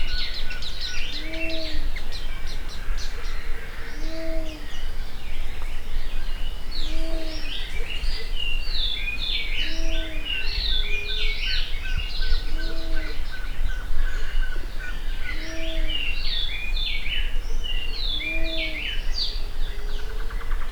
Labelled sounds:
Grey-headed Dove (Leptotila plumbeiceps)
- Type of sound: song